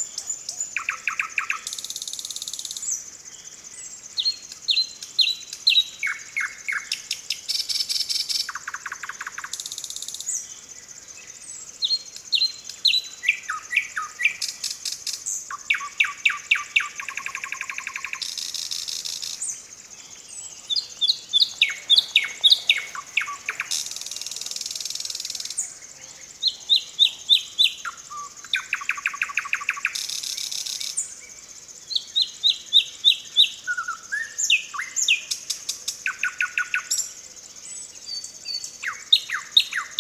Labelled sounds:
Thrush Nightingale (Luscinia luscinia)
- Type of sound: song